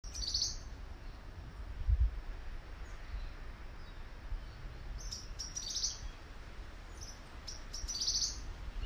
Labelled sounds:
Cabanis's Wren (Cantorchilus modestus)
- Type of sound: song
- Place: University of Georgia, Costa Rica
- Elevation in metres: 1100
- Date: 2017-09-07 08:30